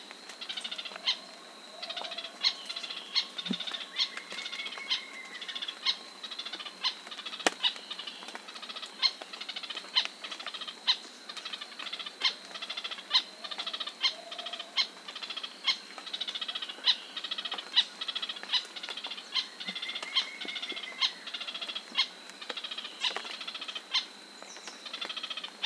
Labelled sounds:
Rufous-capped Spinetail (Synallaxis ruficapilla)
- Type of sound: song